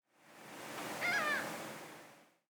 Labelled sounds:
Mediterranean Gull (Ichthyaetus melanocephalus)
- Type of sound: nocturnal flight call
- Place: Cordes-sur-Ciel, Tarn, Occitanie, France
- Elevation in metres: 280
- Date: 2022-03-31 06:10
- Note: High-pass filtered. d100 + mono clippy em172